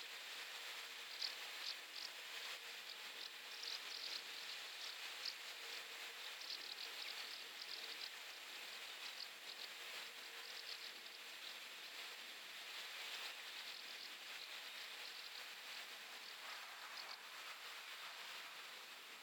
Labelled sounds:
Common House Martin (Delichon urbicum)
- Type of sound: flight call